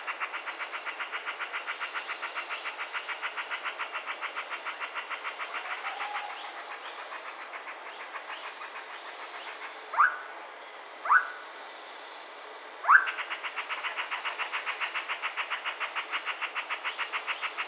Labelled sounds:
Rusty-cheeked Scimitar Babbler (Erythrogenys erythrogenys)
- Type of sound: call